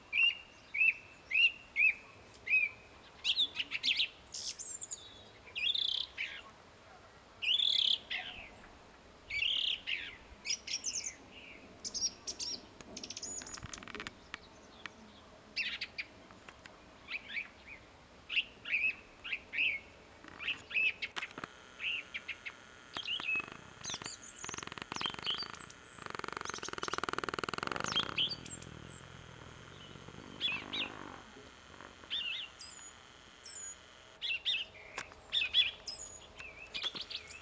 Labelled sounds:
Song Thrush (Turdus philomelos)
- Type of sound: song